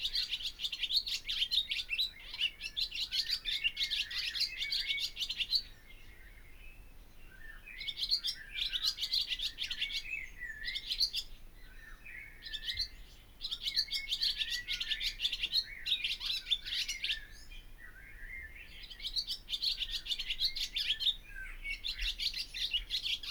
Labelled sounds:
Barn Swallow (Hirundo rustica)
- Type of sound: song